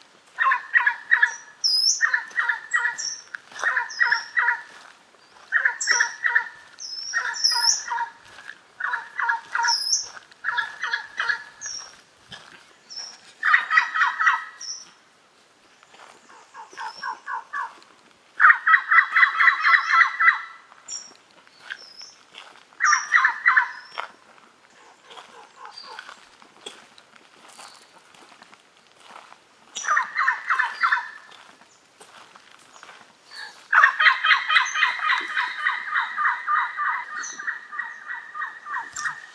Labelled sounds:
Red-browed Amazon (Amazona rhodocorytha)
- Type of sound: song